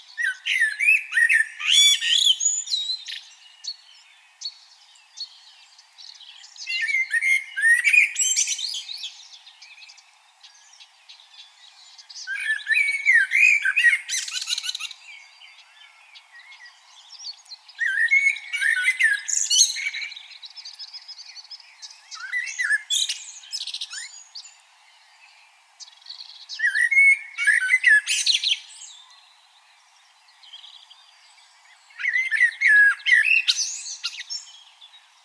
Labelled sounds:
Common Blackbird (Turdus merula)
- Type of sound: song